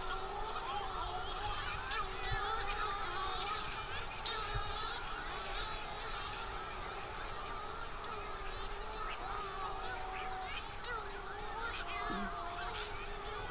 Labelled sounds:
Scopoli's Shearwater (Calonectris diomedea)
- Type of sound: song